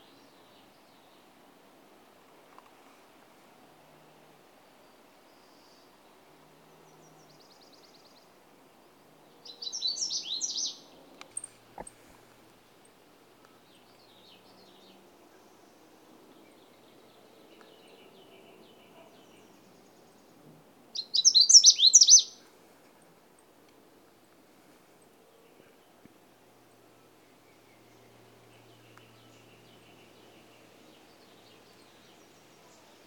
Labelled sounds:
Canada Warbler (Cardellina canadensis)